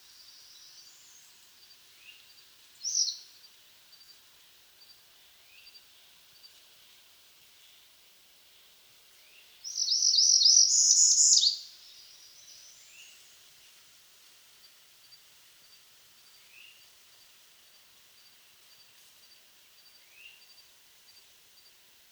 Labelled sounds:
Northern Parula (Setophaga americana)
- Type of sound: song